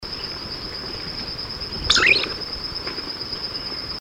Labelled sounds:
Groove-billed Ani (Crotophaga sulcirostris)
- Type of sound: call
- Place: Guayas: 13.5 km N Salanguillo, Ecuador
- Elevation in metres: 620
- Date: 1992-07-19 9:15